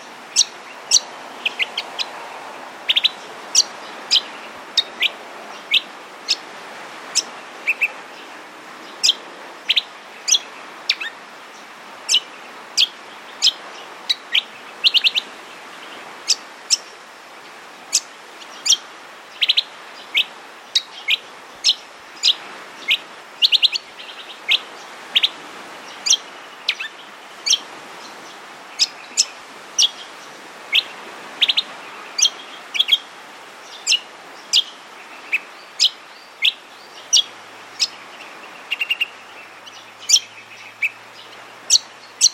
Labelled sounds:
Brown Honeyeater (Lichmera indistincta)